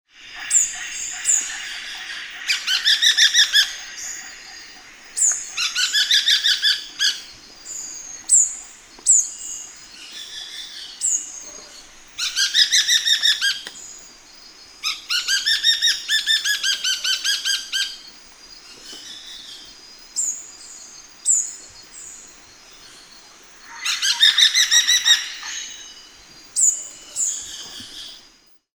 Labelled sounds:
Lemon-spectacled Tanager (Chlorothraupis olivacea)
- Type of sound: call
- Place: Playa de Oro, Esmeraldas, Ecuador
- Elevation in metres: 250
- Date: 2012-02-23 7:20